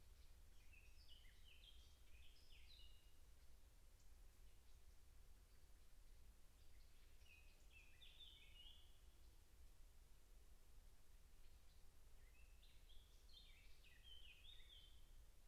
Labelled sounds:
Eurasian Blackcap (Sylvia atricapilla)
- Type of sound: song
- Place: Córdoba, Córdoba, Andalucía, Spain
- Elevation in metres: 460
- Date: 2021-06-28 06:30
- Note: Hello, I was wondering if someone could help me out identify this bird song. It was recorded at dawn a few days ago. Thanks